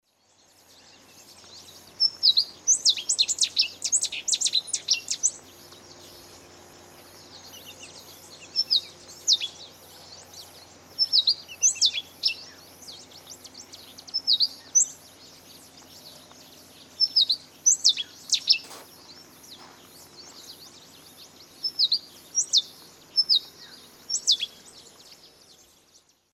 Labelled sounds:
Chestnut-throated Seedeater (Sporophila telasco)
- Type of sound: song
- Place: Manabí: Pedernales, Ecuador
- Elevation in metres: 30